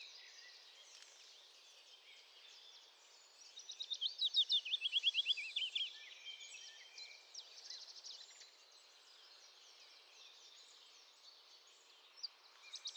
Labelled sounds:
Willow Warbler (Phylloscopus trochilus)